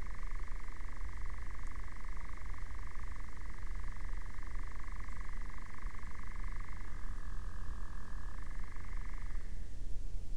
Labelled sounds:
European Nightjar (Caprimulgus europaeus)
- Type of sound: song